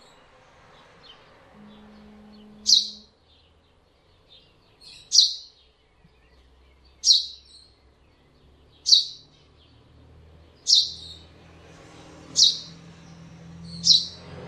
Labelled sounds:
Eurasian Tree Sparrow (Passer montanus)
- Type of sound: call